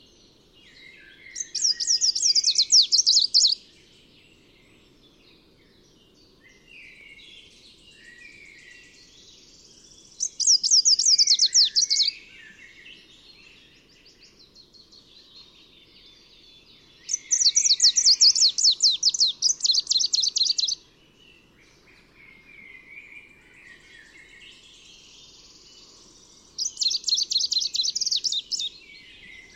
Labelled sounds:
Greenish Warbler (Phylloscopus trochiloides)
- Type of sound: song
- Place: Ventlinge strand, Öland, Sweden
- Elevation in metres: 0
- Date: 2019-05-19 08:00